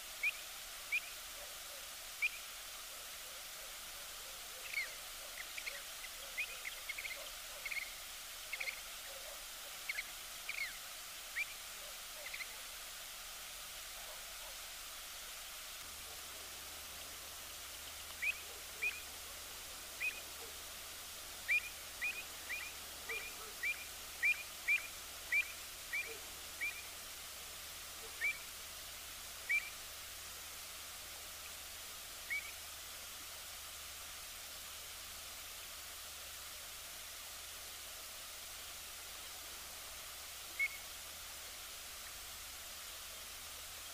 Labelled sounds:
Pied Avocet (Recurvirostra avosetta)